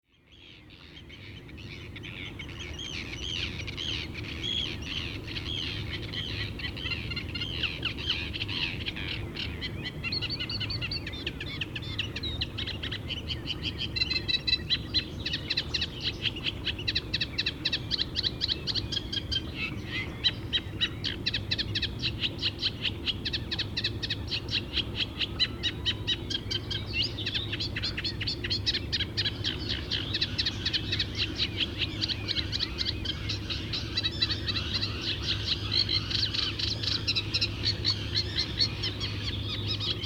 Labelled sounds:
Eurasian Reed Warbler (Acrocephalus scirpaceus)
- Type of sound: song
- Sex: female
- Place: Rihtniemi, Pyhäranta, Southwestern Finland, Finland
- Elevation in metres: 0
- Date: 2007-07-03 06:00